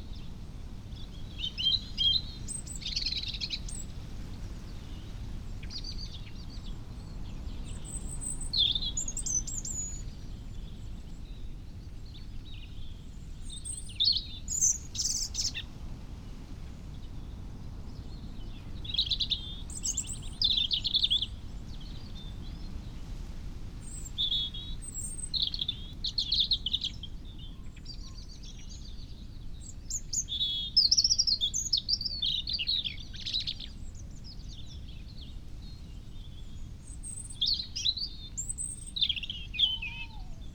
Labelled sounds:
European Robin (Erithacus rubecula)
- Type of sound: song